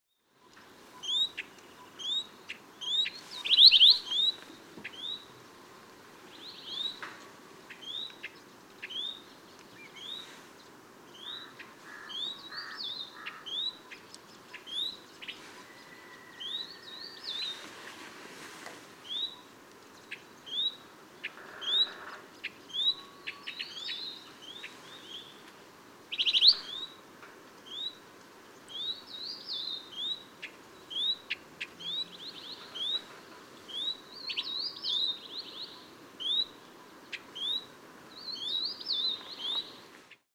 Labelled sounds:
Long-tailed Minivet (Pericrocotus ethologus)
- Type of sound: song
- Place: Chopta, Kedarnath NP, Uttarakhand, India
- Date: 2019-04-18 09:30